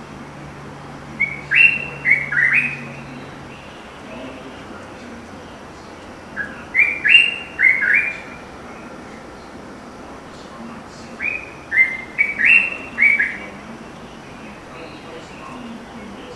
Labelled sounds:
Dark-capped Bulbul (Pycnonotus tricolor)
- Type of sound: song